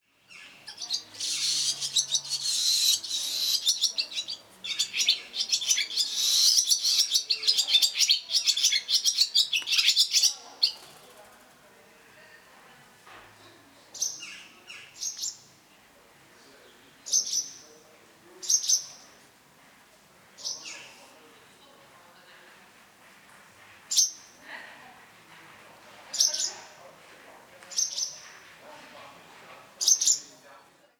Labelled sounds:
Barn Swallow (Hirundo rustica)
- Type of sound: call, song
- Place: Cordes-sur-Ciel, Tarn, Occitanie, France
- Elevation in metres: 280
- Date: 2021-04-30 15:00
- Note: High-pass filtered (1000Hz, 6dB). dc-r302 + em272 clippy stereo